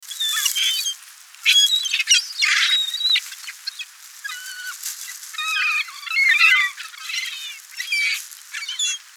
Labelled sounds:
American Herring Gull (Larus smithsonianus)
- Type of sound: call
- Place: Chicago, Cook County, Illinois, United States
- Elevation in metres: 180
- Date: 2015-02-15 13:31
- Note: A Herring Gull making a fuss along the Calumet River, Chicago